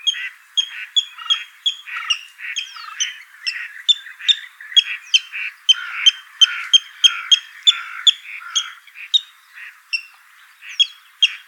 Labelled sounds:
Water Rail (Rallus aquaticus)